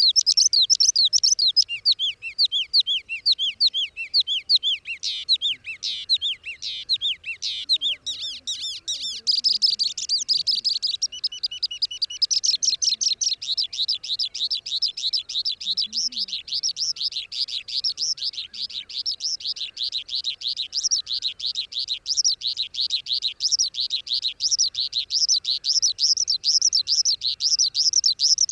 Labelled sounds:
Oriental Skylark (Alauda gulgula)
- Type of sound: song